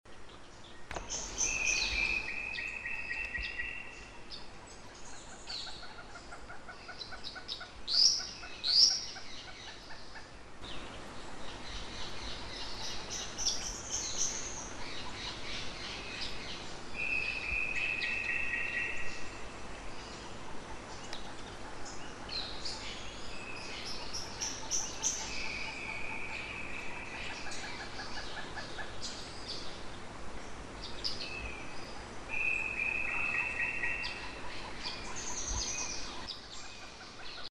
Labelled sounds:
Brown Tinamou (Crypturellus obsoletus)
- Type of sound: short song
- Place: Reserva Ecológica de Guapiaçu, RJ, Brazil
- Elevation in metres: 700
- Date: 2006-08-25 10:00